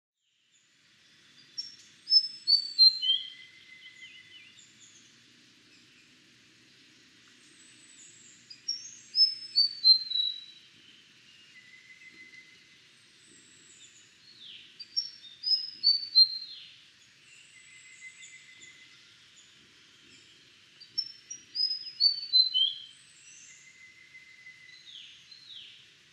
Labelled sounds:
White-throated Fantail (Rhipidura albicollis)
- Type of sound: song
- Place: Golfcourse area. Fraser's Hill (Bukit Fraser), Pahang, Malaysia
- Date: 2014-05-29 07:30